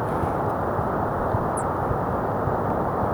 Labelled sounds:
Savannah Sparrow (Passerculus sandwichensis)
- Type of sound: call, flight call
- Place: Griffith Park (near Los Angeles), Los Angeles County, California, United States
- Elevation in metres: 300
- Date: 2022-11-05 08:00